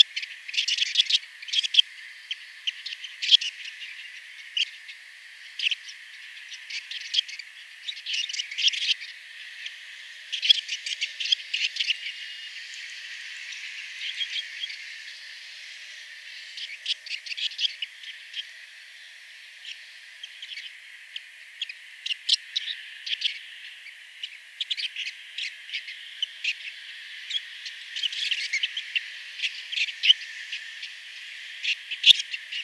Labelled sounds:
Purple Sandpiper (Calidris maritima)